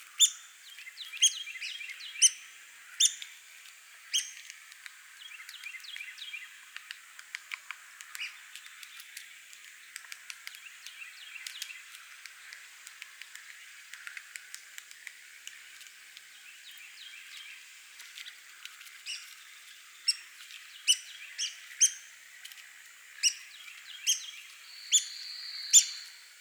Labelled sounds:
Red-cockaded Woodpecker (Leuconotopicus borealis)